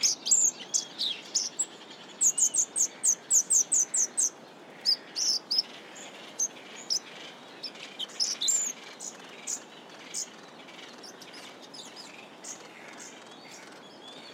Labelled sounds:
Seychelles Sunbird (Cinnyris dussumieri)
- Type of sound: subsong